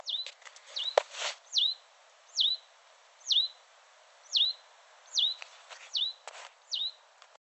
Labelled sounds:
Hutton's Vireo (Vireo huttoni)
- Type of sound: call
- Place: Proctor Rd, Pima County, Arizona, United States
- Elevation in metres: 1300
- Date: 2017-05-22 17:00